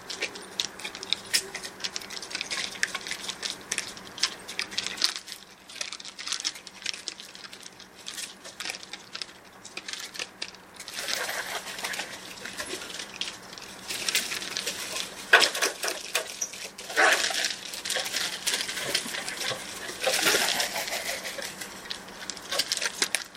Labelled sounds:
Hooded Crow (Corvus cornix)